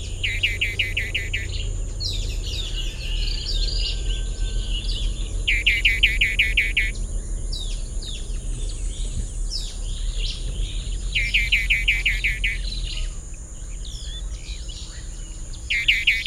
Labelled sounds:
Mangrove Vireo (Vireo pallens)
- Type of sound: call